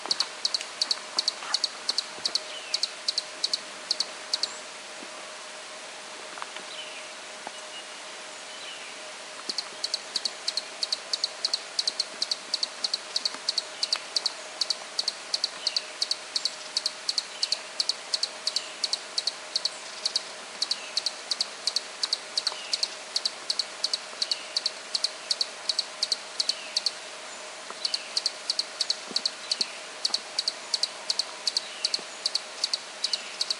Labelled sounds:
White-eared Hummingbird (Basilinna leucotis)
- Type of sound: call
- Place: Angangueo, Michoacán, Mexico
- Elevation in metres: 3200
- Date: 2012-12-16 08:59